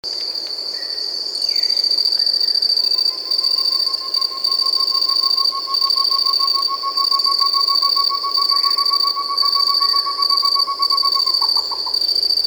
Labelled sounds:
Short-tailed Antthrush (Chamaeza campanisona)
- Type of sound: song
- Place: Parque Nacional Iguazú, Misiones, Argentina
- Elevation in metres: 190
- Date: 2002-11-19 07:21